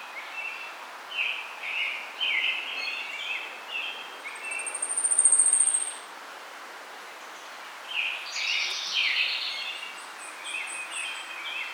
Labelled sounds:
Blackpoll Warbler (Setophaga striata)
- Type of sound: song